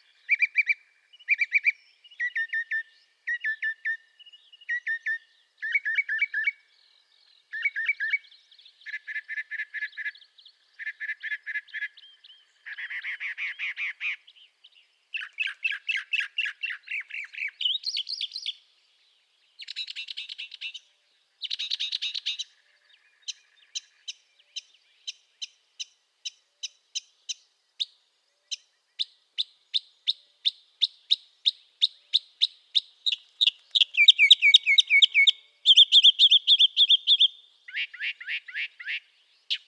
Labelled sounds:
Northern Mockingbird (Mimus polyglottos)